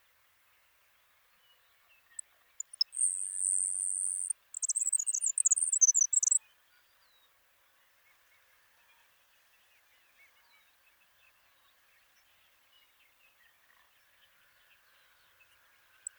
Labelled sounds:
Grasshopper Sparrow (Ammodramus savannarum)
- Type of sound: song